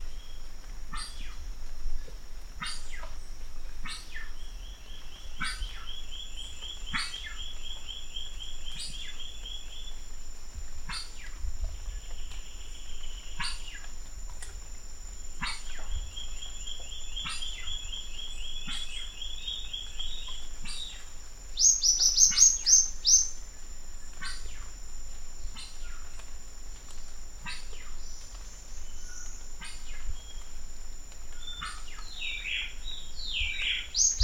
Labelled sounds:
Bare-faced Curassow (Crax fasciolata)
- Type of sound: alarm call
- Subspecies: pinima
- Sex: female, male
- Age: adult
- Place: Paragominas, Pará, Brazil
- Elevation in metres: 110
- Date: 2022-04-25 09:00